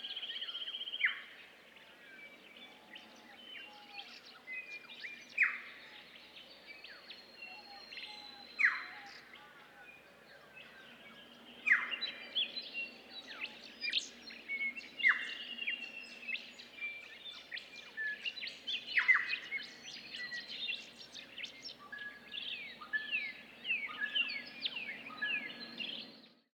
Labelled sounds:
Little Friarbird (Philemon citreogularis)
- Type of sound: call